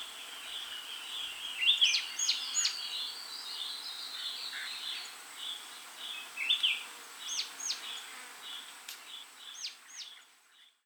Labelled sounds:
Mountain Bulbul (Ixos mcclellandii)
- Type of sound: call